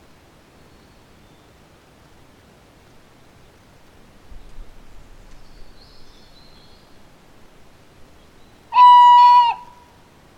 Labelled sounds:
Tawny Owl (Strix aluco)
- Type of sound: song